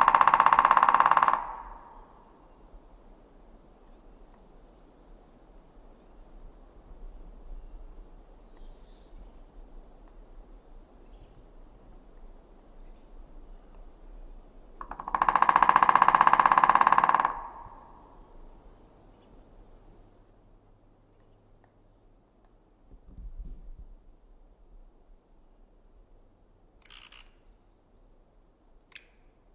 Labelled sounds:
Black-backed Woodpecker (Picoides arcticus)
- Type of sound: Drumming and quiet calls